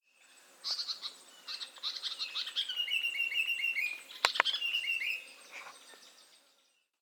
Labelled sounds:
Malagasy Paradise Flycatcher (Terpsiphone mutata)
- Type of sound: call, song
- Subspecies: mutata
- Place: Mahajanga Province; Ankarafantsika National Park, Madagascar
- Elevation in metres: 180
- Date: 2013-01-01 08:00